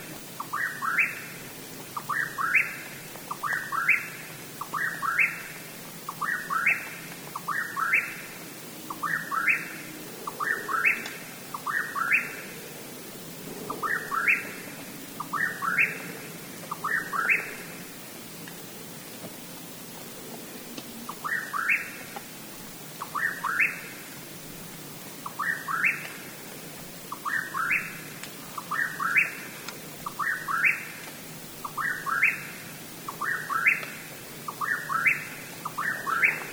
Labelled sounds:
Mexican Whip-poor-will (Antrostomus arizonae)
- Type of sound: song